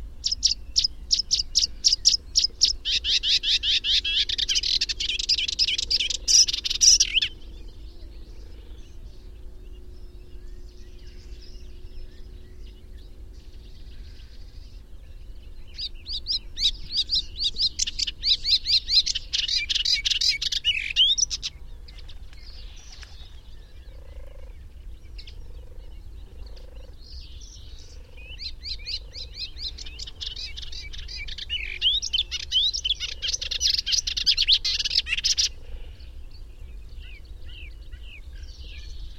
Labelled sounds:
Melodious Warbler (Hippolais polyglotta)
- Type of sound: song